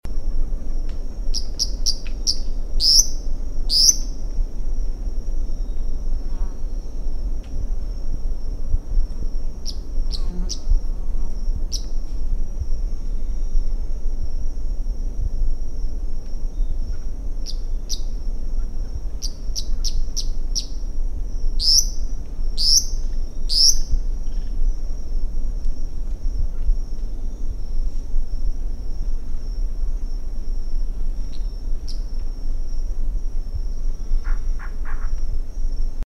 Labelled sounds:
Yellow-olive Flatbill (Tolmomyias sulphurescens)
- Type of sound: song
- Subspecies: sulphurescens
- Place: Ipaba, Ipaba, Minas Gerais, Brazil
- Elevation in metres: 240
- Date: 2015-07-11 10:00